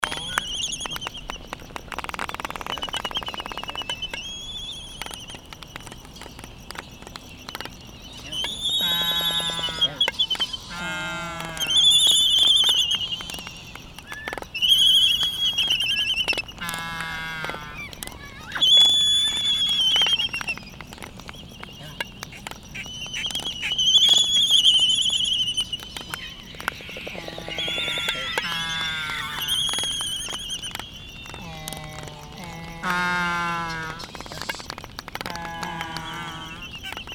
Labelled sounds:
Laysan Albatross (Phoebastria immutabilis)
- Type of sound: bill clappering, call, song
- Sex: female, male
- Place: Sand Island Midway Atoll, United States
- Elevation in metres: 10
- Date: 2012-03-14 04:55
- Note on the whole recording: Laysan albatross group dancing ... open mic with furry table tennis bat as a baffle ... windblast ... four of five